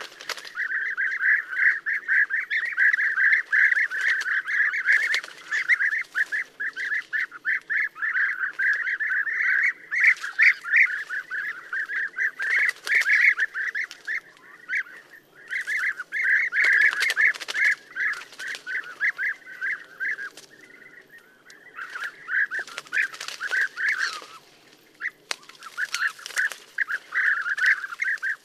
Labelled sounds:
European Bee-eater (Merops apiaster)
- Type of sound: nocturnal flight call